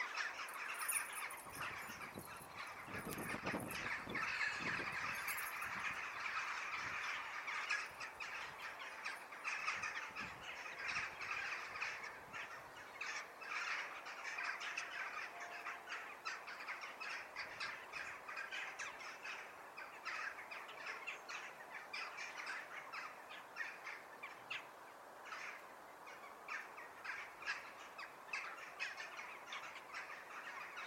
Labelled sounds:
Western Jackdaw (Coloeus monedula)